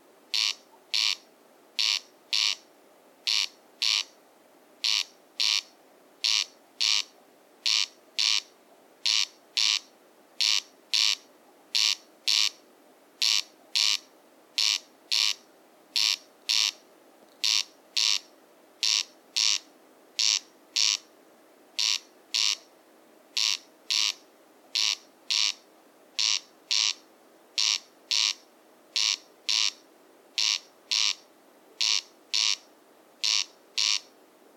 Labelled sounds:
Corn Crake (Crex crex)
- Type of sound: song